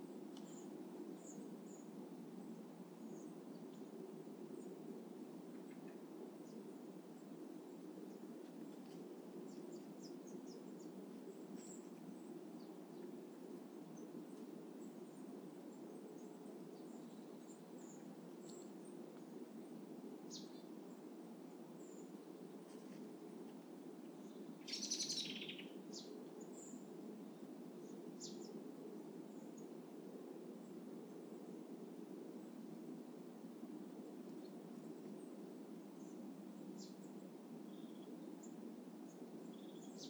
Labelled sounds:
Marsh Tit (Poecile palustris)